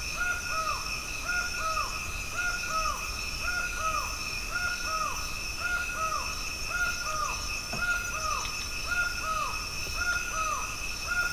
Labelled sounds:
Laughing Falcon (Herpetotheres cachinnans)
- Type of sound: song